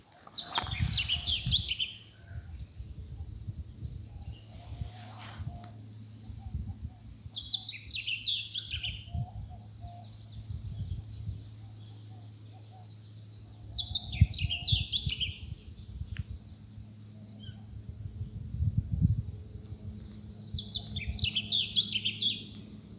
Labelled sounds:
Lemon-bellied Flyrobin (Microeca flavigaster)
- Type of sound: song
- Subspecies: flavigaster
- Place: Lee Point, Darwin Municipality, Northern Territory, Australia
- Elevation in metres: 10
- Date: 2021-09-02 08:09